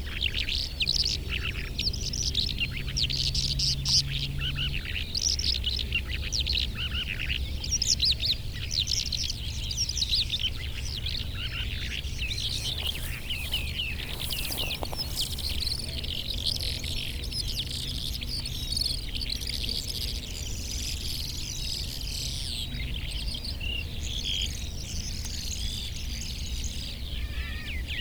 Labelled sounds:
Calandra Lark (Melanocorypha calandra)
- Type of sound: song